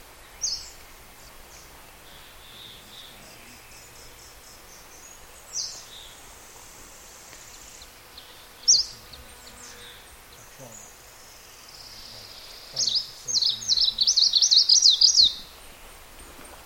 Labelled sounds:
Greenish Warbler (Phylloscopus trochiloides)
- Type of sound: song
- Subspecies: obscuratus
- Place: Beishan National Forest Park, Haidong, Qinghai, China
- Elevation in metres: 3200
- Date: 2014-07-01 08:00